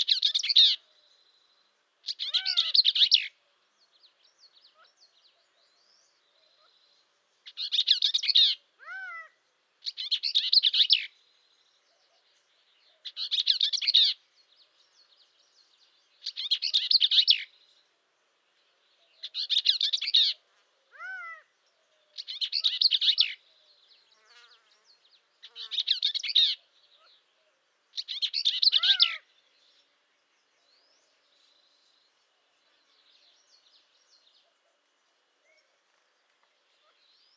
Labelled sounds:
Gambel's Quail (Callipepla gambelii)